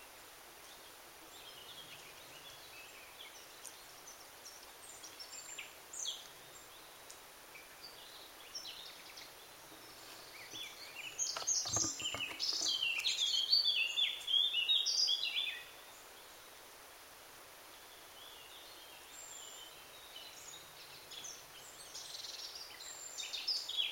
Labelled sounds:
Eurasian Blackcap (Sylvia atricapilla)
- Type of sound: song